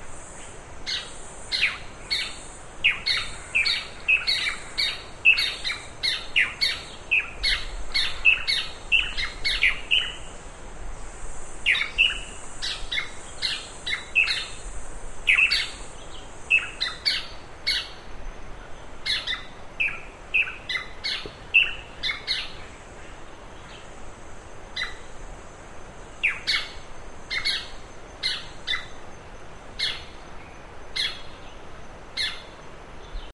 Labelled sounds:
Blue Manakin (Chiroxiphia caudata)
- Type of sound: call